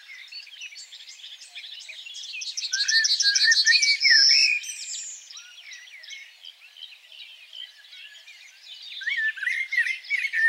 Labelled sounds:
Yellowhammer (Emberiza citrinella)
- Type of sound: song